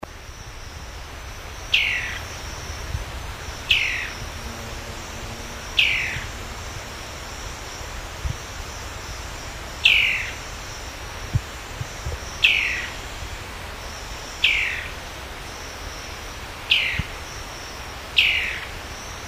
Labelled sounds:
Spot-backed Antshrike (Hypoedaleus guttatus)
- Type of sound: call
- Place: Reserva Ecológica de Guapiaçu, RJ, Brazil
- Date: 2007-08-18 13:10